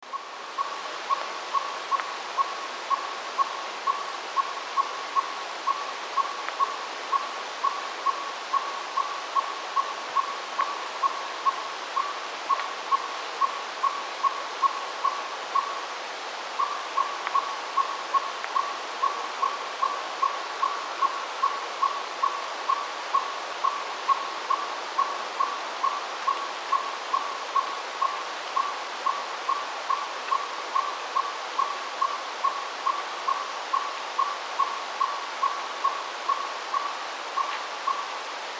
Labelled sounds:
Northern Pygmy Owl (Glaucidium californicum)
- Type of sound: call
- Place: Forest Park, Springville Rd Trail Head Area, Multnomah County, Oregon, United States
- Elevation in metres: 280
- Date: 2018-08-19 15:53